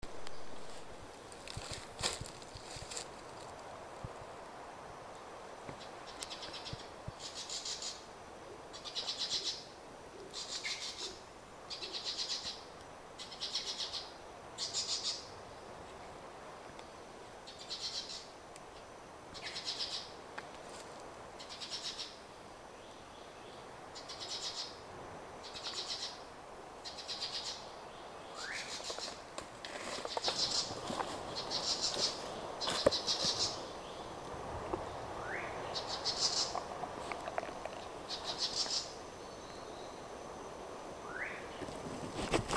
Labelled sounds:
Slaty Monarch (Mayrornis lessoni)
- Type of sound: call
- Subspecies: lessoni
- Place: Kadavu Province, Eastern Division, Fiji
- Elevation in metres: 40
- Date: 2013-09-20 08:00
- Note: Two birds, presumably a pair, calling well in mid levels of large trees near Matana Dive Resort, this is the usual scolding call they give